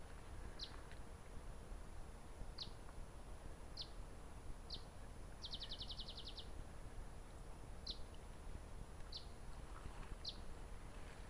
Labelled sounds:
Eastern Bonelli's Warbler (Phylloscopus orientalis)
- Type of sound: call, song
- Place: Akseki, Antalya, Turkey
- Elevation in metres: 1100
- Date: 2012-05-12 14:30
- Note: calls seem to be included into song (see also article in DB from 2011; Groenendijk&Luijendijk)